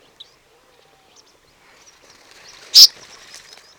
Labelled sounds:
Ortolan Bunting (Emberiza hortulana)
- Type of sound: alarm call
- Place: Zereg, Khovd, Mongolia
- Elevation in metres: 1100
- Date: 2022-09-04 08:30